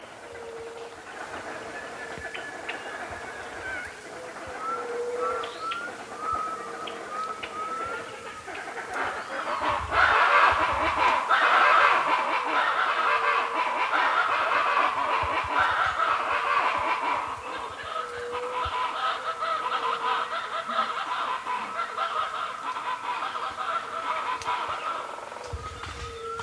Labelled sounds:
Chaco Chachalaca (Ortalis canicollis)
- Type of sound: ID certainty 100%. (Archiv. tape 378 side A track 4 seq. A)